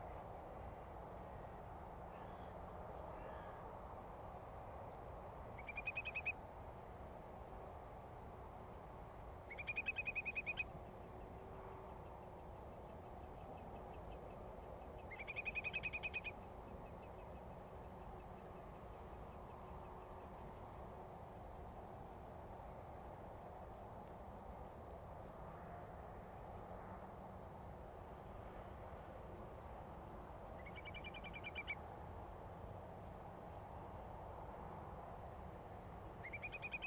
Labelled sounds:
Eurasian Whimbrel (Numenius phaeopus)
- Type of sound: flight call